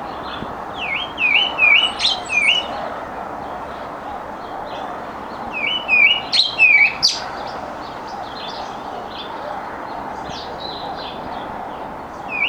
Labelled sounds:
Karoo Thrush (Turdus smithi)
- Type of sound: song